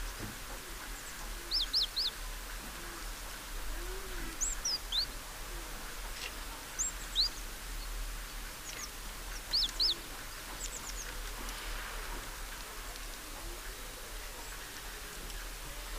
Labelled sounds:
Great Tit (Parus major)
- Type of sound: call